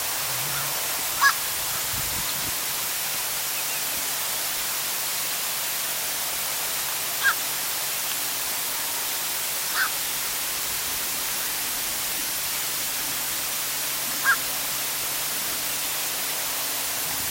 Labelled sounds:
Black-crowned Night Heron (Nycticorax nycticorax)
- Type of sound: flight call
- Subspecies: hoactli
- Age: juvenile
- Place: Parker River National Wildlife Refuge, Plum Island, Essex County, Massachusetts, United States
- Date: 2015-08-15 19:00
- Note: Two juveniles chasing each other in flight